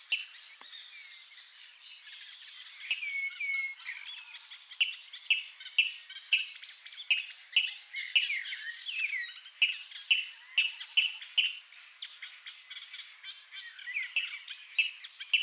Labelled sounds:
Water Rail (Rallus aquaticus)
- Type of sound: call